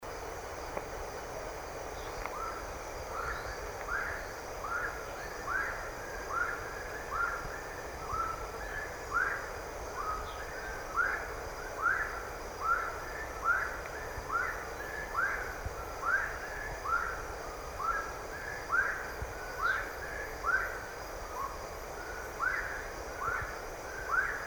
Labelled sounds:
Slaty-breasted Wood Rail (Aramides saracura)
- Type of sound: km al N de Ubatuba, Sao Paulo ? song
- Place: Nucleo Picinguaba (Casa de Farinha), Brazil
- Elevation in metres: 32
- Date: 2004-02-17 16:00